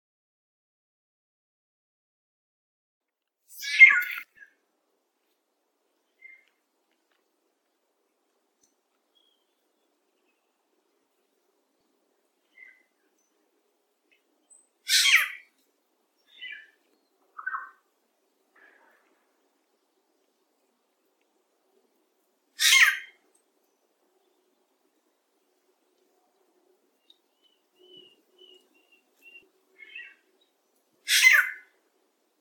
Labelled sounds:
Green Oriole (Oriolus flavocinctus)
- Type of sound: song
- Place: Cattana Wetlands (near Smithfield), Cairns Regional, Queensland, Australia
- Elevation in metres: 0
- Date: 2022-08-08 10:10